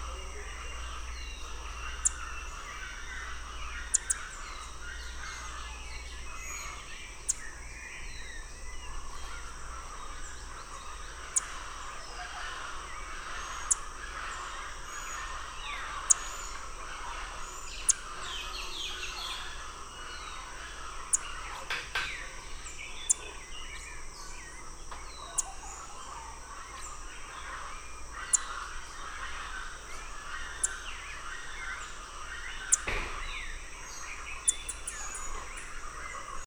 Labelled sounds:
Golden-hooded Tanager (Stilpnia larvata)